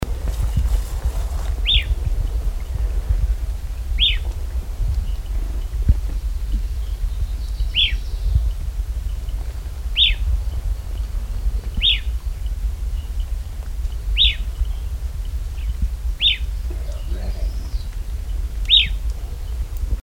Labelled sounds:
White-crested Elaenia (Elaenia albiceps)
- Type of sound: dawn song
- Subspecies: griseigularis
- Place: Loja: Acacana, Ecuador
- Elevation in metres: 3250
- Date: 2023-10-31 05:58
- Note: Stunted humid forest